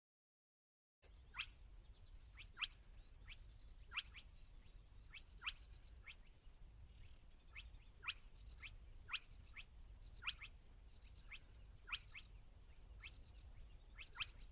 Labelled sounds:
Spotted Crake (Porzana porzana)
- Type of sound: song
- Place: Slevdalsvann, Farsund, Vest-Agder, Norway
- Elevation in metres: 0
- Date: 2017-05-11 03:19
- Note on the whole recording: Two males singing in Phragmites wetland